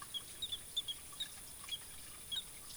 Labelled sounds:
Eugryllodes pipiens
- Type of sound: calling song
- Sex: male
- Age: adult
- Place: Barcelona, E of Saldes, Spain
- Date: 2009-07-22 23:38